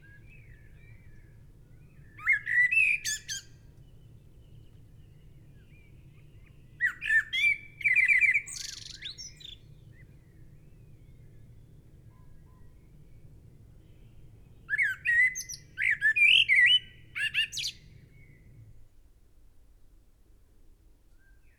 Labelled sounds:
Common Blackbird (Turdus merula)
- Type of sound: song